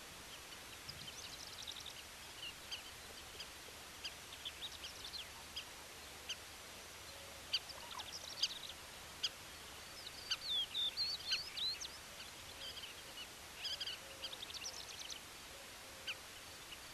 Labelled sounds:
Collared Pratincole (Glareola pratincola)